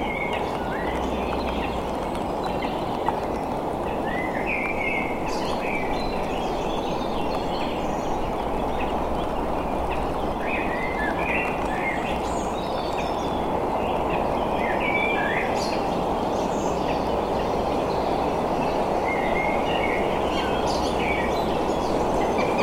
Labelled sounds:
Northern Goshawk (Accipiter gentilis)
- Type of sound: call